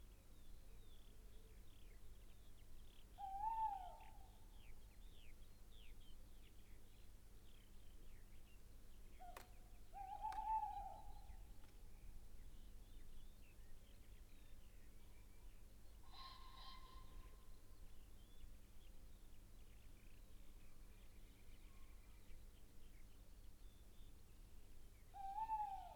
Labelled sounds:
Tawny Owl (Strix aluco)
- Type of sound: call